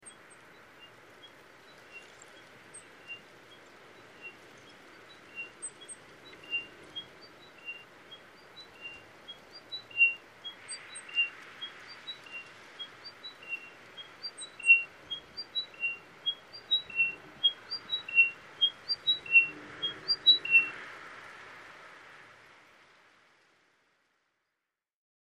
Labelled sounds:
Chiming Wedgebill (Psophodes occidentalis)
- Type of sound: song
- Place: Monkey Mia, Shark Bay, Australia
- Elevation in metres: 20
- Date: 2012-05-14 09:39
- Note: Telinga Pro 7 Dat Mic, Sound Devices 702